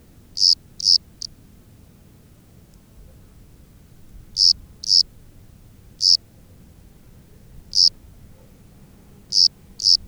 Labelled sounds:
Eumodicogryllus bordigalensis
- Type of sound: calling song
- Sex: male
- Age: adult
- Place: Bretagne, Ile de Groix, S. Le Méné, France
- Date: 1992-07-15 18:00